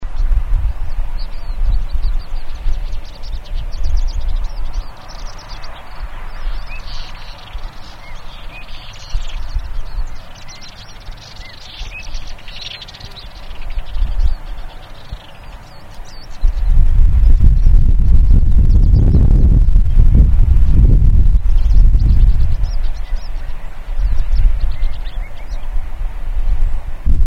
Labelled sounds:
Andean Siskin (Spinus spinescens)
- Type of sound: song
- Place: Parque Natural Sumapaz, Laguna de Chisaca, Colombia
- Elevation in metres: 3800
- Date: 2011-08-15 08:00